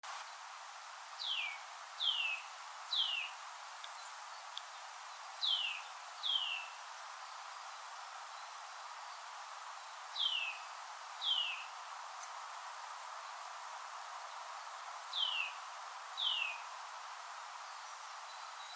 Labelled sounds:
Eurasian Nuthatch (Sitta europaea)
- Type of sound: song
- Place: augsburg-siebentischwald-ehem. behringer hof, Germany
- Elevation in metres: 500
- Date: 2017-03-27 14:30
- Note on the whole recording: in mixed forest -sound was trapped ..habi: behWESatMOOS-SITTA1